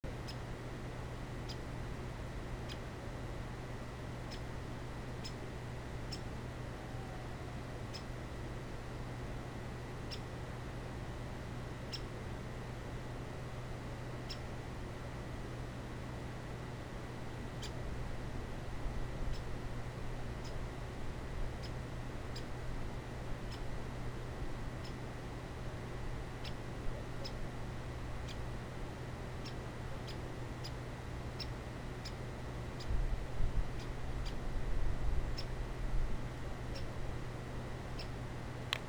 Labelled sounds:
Great Spotted Woodpecker (Dendrocopos major)
- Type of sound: call
- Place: Donske, Ukraine
- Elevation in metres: 280
- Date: 2018-12-08 09:30
- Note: austrian pine forest belt